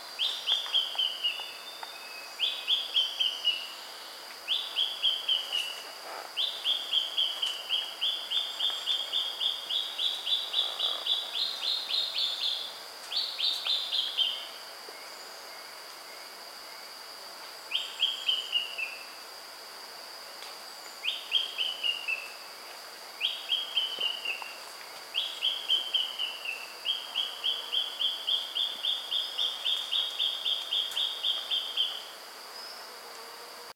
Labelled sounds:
Philippine Hawk-Cuckoo (Hierococcyx pectoralis)
- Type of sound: song